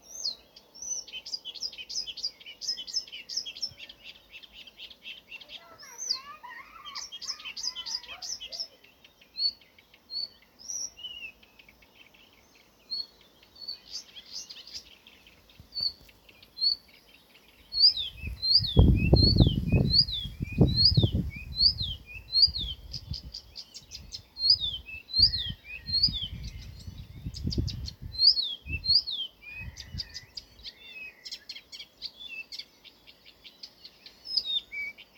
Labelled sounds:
Blyth's Reed Warbler (Acrocephalus dumetorum)
- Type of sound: song